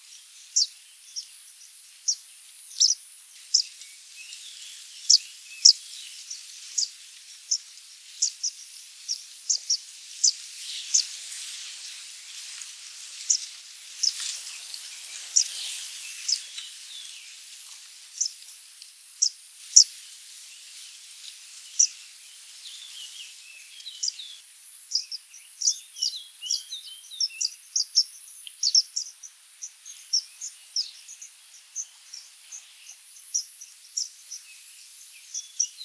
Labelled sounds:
Corn Bunting (Emberiza calandra)
- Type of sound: call
- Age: juvenile
- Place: Hyères, Var, Provence-Alpes-Côte d'Azur, France
- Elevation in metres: 0
- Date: 2017-06-18 20:00